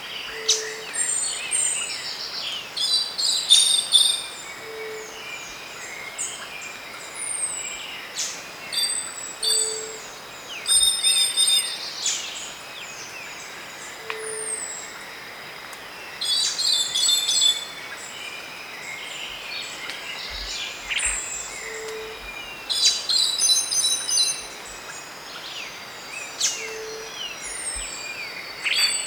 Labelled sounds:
Blacksmith Thrush (Turdus subalaris)
- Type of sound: song